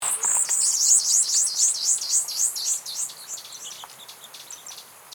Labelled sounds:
Santa Marta Brushfinch (Atlapetes melanocephalus)
- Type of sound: call
- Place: RNA El Dorado, Sierra de Santa Marta, Magdalena, Colombia
- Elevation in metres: 2000
- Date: 2023-08-14 14:00
- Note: About 10m away in cloud forest, two birds together, possibly adult and juv